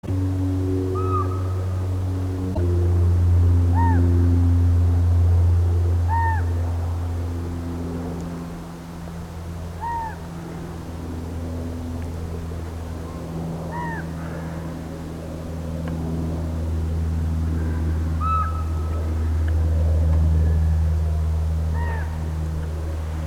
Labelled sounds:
Northern Raven (Corvus corax)
- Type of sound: begging call
- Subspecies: kamtschaticus
- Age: juvenile
- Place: Khonuu, Momskiy Natsional'nyy Ulus, Respublika Sakha (Yakutiya), Russian Federation
- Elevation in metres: 200
- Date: 2021-07-22 09:30